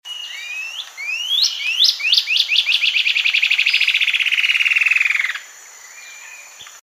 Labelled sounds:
Cinereous Antshrike (Thamnomanes caesius)
- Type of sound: song
- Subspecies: glaucus
- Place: Junglaven Lodge, Amazonas, Venezuela
- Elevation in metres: 120
- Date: 2009-03-10